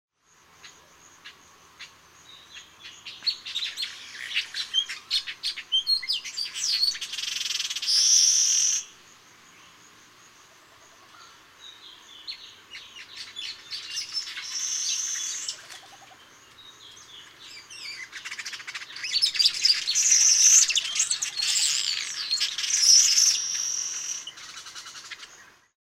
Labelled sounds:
Village Weaver (Ploceus cucullatus)
- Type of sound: song
- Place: Kombo Central, West Coast Region, Gambia
- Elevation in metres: 20
- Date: 2018-06-17 10:15